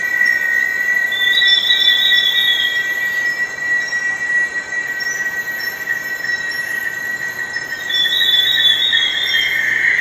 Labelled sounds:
Ferruginous-backed Antbird (Myrmoderus ferrugineus)
- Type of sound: song
- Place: Manaus, Amazonas, Brazil
- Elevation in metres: 110
- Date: 2019-07-31 7:06